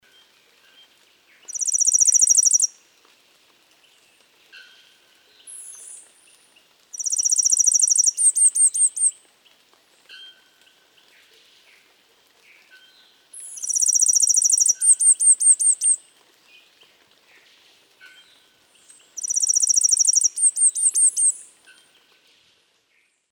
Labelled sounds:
Temminck's Seedeater (Sporophila falcirostris)
- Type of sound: Song with variations
- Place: Intervales State Park. Carmo road, Brazil
- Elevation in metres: 800
- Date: 2003-10-28 09:12
- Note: Montane forest. Natural song of a bird in bamboo, 25-30 m above the ground